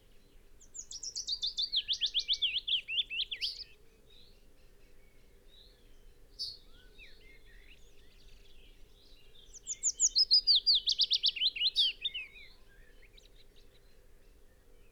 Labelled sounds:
Willow Warbler (Phylloscopus trochilus)
- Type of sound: song